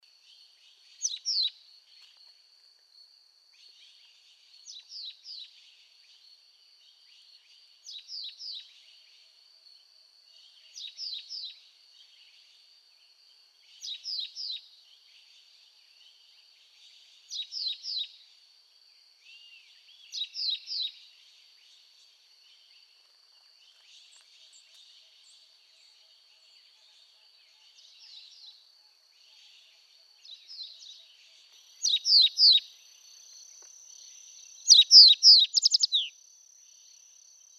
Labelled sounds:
Yellow-eyed Junco (Junco phaeonotus)
- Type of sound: song
- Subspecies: palliatus
- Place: Mesa El Campanero, Yécora, Sonora, Mexico
- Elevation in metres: 1900
- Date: 2018-07-30 05:05